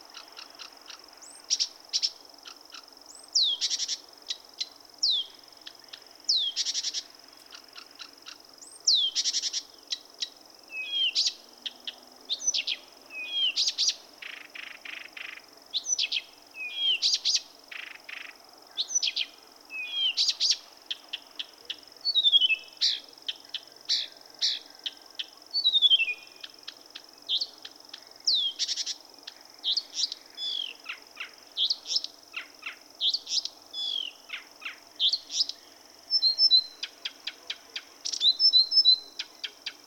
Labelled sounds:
Blyth's Reed Warbler (Acrocephalus dumetorum)